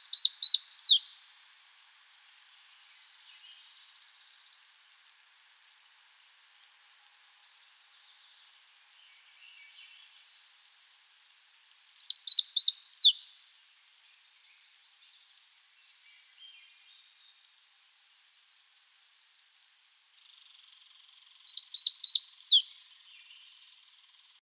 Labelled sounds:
Magnolia Warbler (Setophaga magnolia)
- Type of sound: song